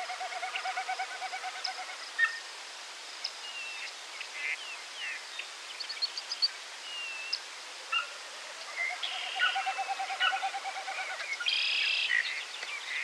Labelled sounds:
Golden Eagle (Aquila chrysaetos)
- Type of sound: call